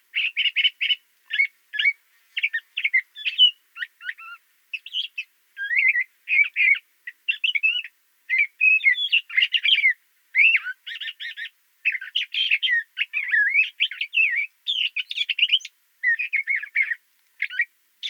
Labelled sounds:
LeConte's Thrasher (Toxostoma lecontei)
- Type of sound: song